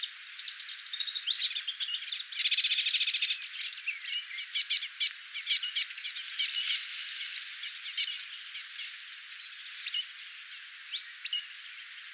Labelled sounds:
Tacazze Sunbird (Nectarinia tacazze)
- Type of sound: song
- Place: Morungole Forest Reserve, Kaabong District, Northern Region, Uganda
- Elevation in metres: 2450
- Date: 2016-08-02 07:40
- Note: Male sunbird that had just been harassing a Red-chested Sparrowhawk